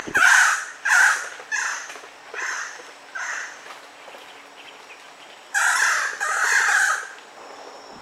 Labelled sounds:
Red-necked Woodpecker (Campephilus rubricollis)
- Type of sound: call
- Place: Kourou, Roche-Corail, French Guiana
- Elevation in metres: 60
- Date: 2018-06-19 11:00